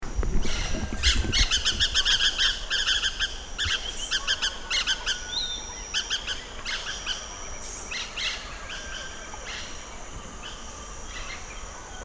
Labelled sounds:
Bonaparte's Parakeet (Pyrrhura lucianii)
- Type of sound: flight call
- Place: right bank of the medio Rio Jurua, near Bauana, Brazil
- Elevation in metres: 90
- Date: 2014-01-06 09:00